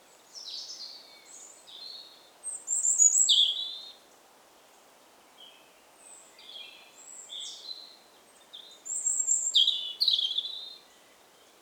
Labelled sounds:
European Robin (Erithacus rubecula)